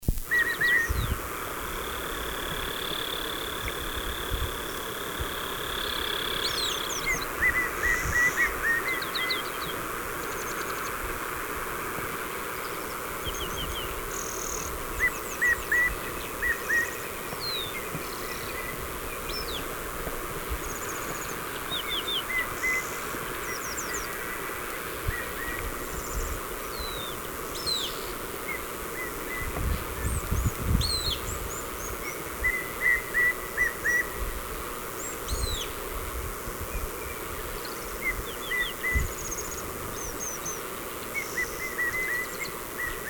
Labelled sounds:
Tawny Antpitta (Grallaria quitensis)
- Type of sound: song
- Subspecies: quitensis
- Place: Loja: páramo of Cordillera Las Lagunillas, Ecuador
- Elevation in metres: 3650
- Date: 1992-11-09 06:00